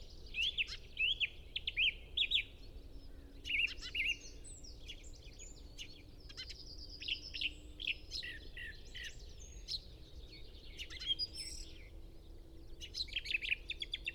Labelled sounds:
Song Thrush (Turdus philomelos)
- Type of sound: song